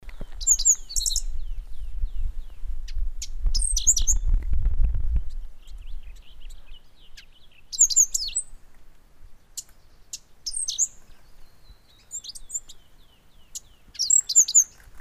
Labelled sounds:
Five-striped Sparrow (Amphispizopsis quinquestriata)
- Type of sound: song
- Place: Box Canyon Rd. (Forest Rd. 62), Coronado National Forest, Pima County, Arizona, United States
- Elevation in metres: 1400
- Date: 2017-08-23 10:30